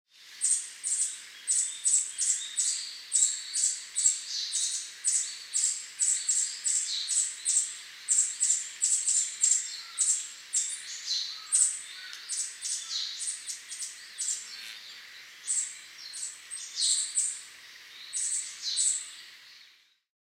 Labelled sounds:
Eurasian Nuthatch (Sitta europaea)
- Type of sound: call
- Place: Mi-ike, Miyazaki Prefecture, Japan
- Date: 2015-05-24 6:30